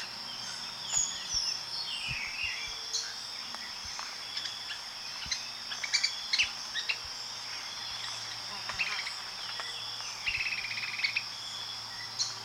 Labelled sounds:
Yellow Tyrannulet (Capsiempis flaveola)